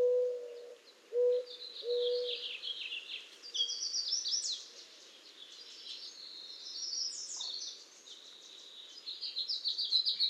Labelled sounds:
Mourning Dove (Zenaida macroura)
- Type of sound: song